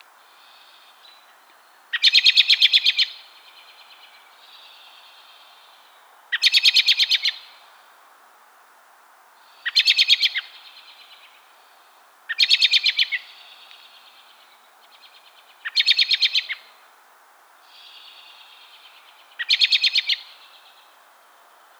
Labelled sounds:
American Robin (Turdus migratorius)
- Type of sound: call
- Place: Colorado (near Lafayette), Boulder County, Colorado, United States
- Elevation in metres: 1600
- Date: 2017-03-28 05:38
- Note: This is the "whinny" call of an American Robin before first light. The weather was overcast with a low cloud ceiling; very light rain falling. This is likely the same individual as in XC364119 and XC364638